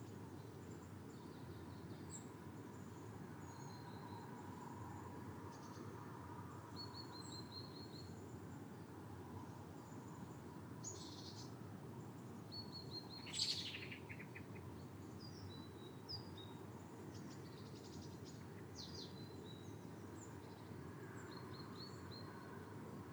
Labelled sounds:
Eurasian Blue Tit (Cyanistes caeruleus)
- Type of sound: call